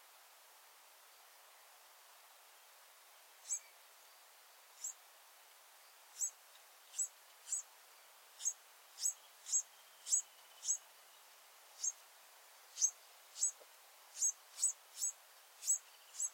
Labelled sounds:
Bewick's Wren (Thryomanes bewickii)